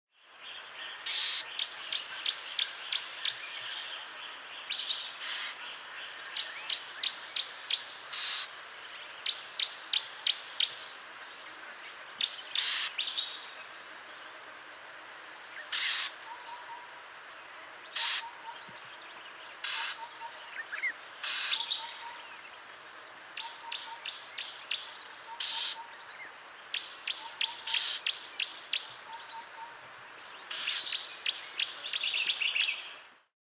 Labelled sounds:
Green-backed Camaroptera (Camaroptera brachyura)
- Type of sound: call, song
- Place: Kurisa Moya, Tzaneen, Limpopo, South Africa
- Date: 2013-02-06 07:00